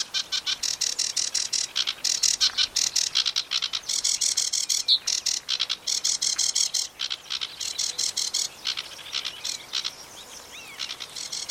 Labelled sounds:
Sedge Warbler (Acrocephalus schoenobaenus)
- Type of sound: song